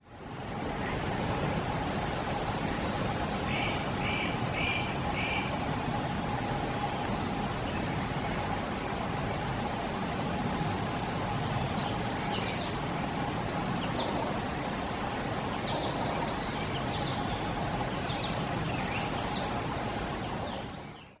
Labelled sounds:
Worm-eating Warbler (Helmitheros vermivorum)
- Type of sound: song
- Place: Goat Hill Serpentine Barrens, Chester County, Pennsylvania, United States
- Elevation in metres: 120
- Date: 2016-06-18 09:00